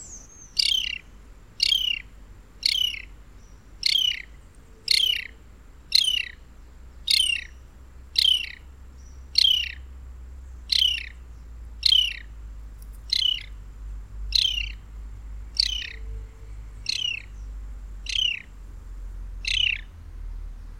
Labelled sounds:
Rufous-sided Crake (Laterallus melanophaius)
- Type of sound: call
- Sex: female, male
- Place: Botucatu, São Paulo, Brazil
- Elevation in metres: 800
- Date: 2019-08-15 11:00